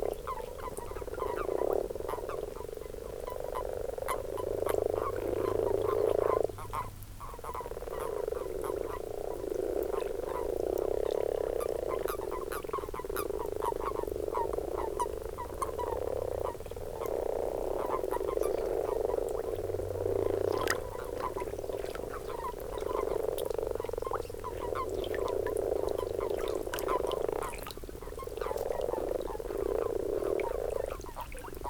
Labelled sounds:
Common Frog (Rana temporaria)
- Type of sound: advertisement call